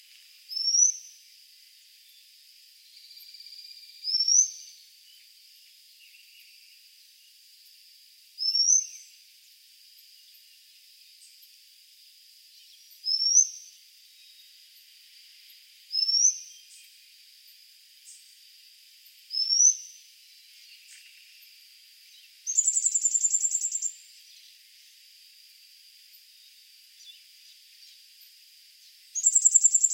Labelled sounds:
Lina's Sunbird (Aethopyga linaraborae)
- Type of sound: call
- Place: New Bataan, Compostela Valley, Davao Region, Philippines
- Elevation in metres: 1100
- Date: 2016-05-28 08:30